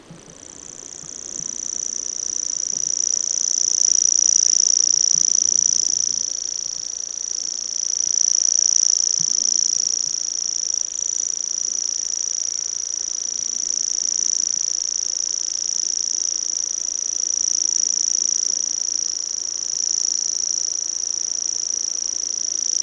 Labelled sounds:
Common Grasshopper Warbler (Locustella naevia)
- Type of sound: song
- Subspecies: naevia
- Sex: male
- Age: adult
- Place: An Lurg, Cataibh, Na Gàidhealtachd, United Kingdom
- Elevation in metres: 90
- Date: 2023-05-30 08:25
- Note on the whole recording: Singing Grasshopper Warbler in rank grassland